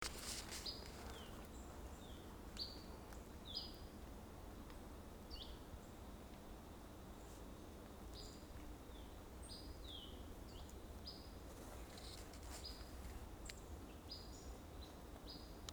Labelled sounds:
Hammond's Flycatcher (Empidonax hammondii)
- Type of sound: call
- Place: Cerro Alux, Sacatepéquez, Guatemala
- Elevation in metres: 2200
- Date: 2014-10-11 08:13